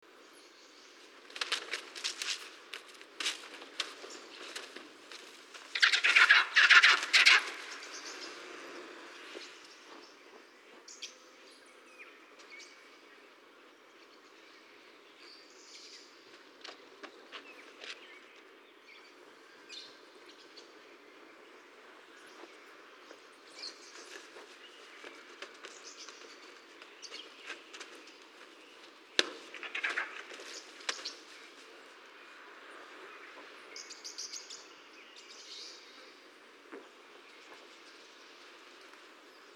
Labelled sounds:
Rüppell's Vulture (Gyps rueppelli)
- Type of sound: call
- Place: Ngorongoro, Arusha, Tanzania
- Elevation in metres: 1600
- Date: 1995-02-23 14:00